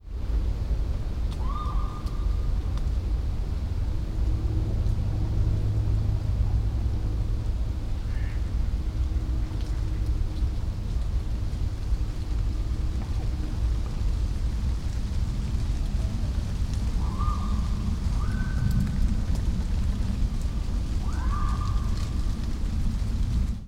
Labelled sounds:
Mute Swan (Cygnus olor)
- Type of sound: call
- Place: Groß-Gerau (near Riedstadt), Darmstadt, Hessen, Germany
- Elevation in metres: 80
- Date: 2020-11-14 12:00
- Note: group of ~10 with juvenil and adult